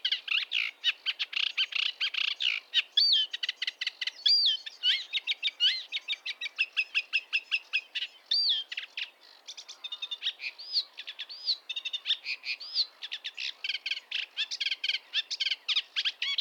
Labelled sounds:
Eurasian Reed Warbler (Acrocephalus scirpaceus)
- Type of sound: song